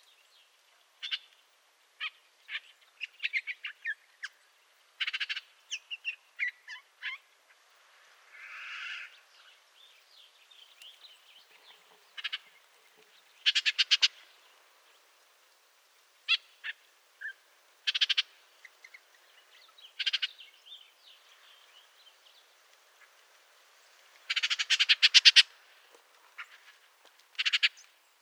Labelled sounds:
Bullock's Oriole (Icterus bullockii)